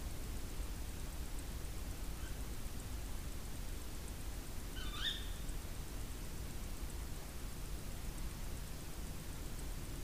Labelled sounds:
Tawny Owl (Strix aluco)
- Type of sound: call
- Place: Poelhuis Boerderijcamping (near Winterswijk Meddo), Winterswijk, Gelderland, Netherlands
- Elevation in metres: 30
- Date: 2022-05-04 03:08